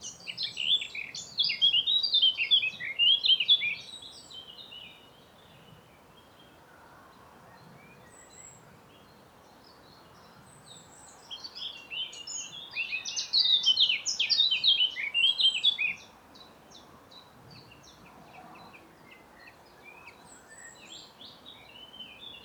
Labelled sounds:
Eurasian Blackcap (Sylvia atricapilla)